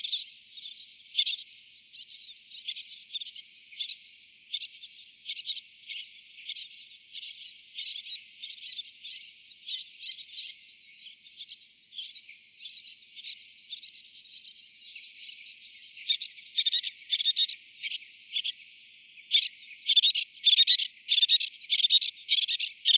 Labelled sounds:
Little Tern (Sternula albifrons)
- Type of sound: call